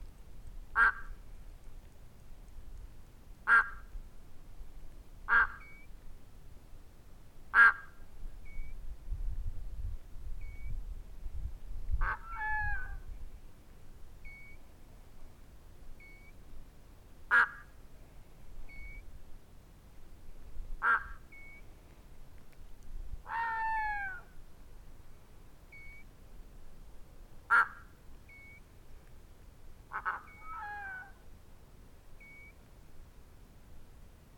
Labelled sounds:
Red-throated Loon (Gavia stellata)
- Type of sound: alarm call
- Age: adult
- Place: Isle of Rum, Scotland, United Kingdom
- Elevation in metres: 100
- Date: 2021-07-09 11:05
- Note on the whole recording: adult with 2 young alarm calling